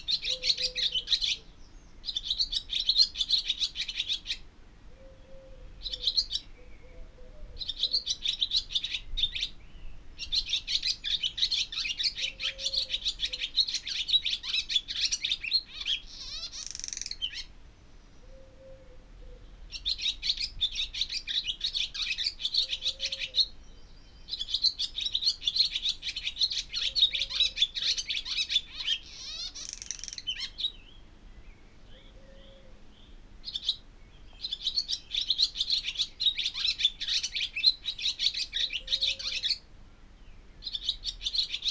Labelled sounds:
Barn Swallow (Hirundo rustica)
- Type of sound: song
- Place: Ryedale District (near Helperthorpe), North Yorkshire, England, United Kingdom
- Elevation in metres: 80
- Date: 2017-07-05 04:00